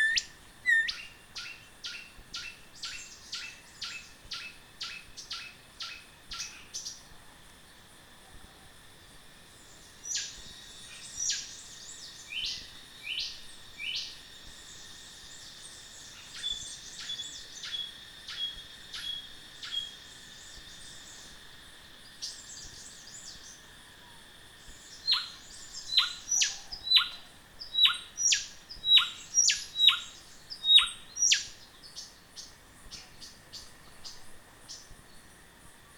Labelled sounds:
Regent Whistler (Pachycephala schlegelii)
- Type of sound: call